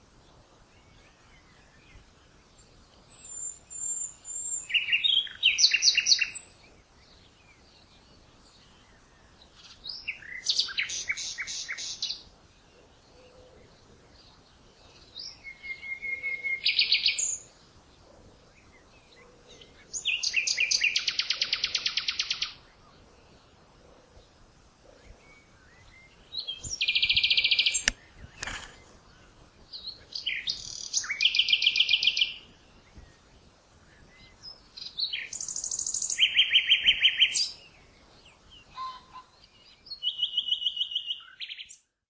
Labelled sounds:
Common Nightingale (Luscinia megarhynchos)